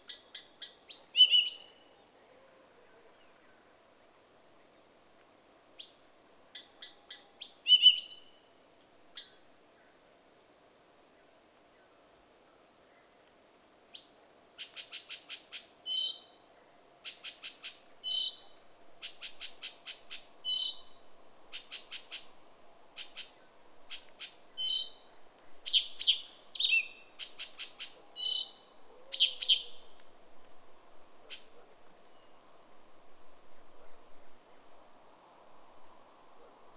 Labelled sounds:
Blyth's Reed Warbler (Acrocephalus dumetorum)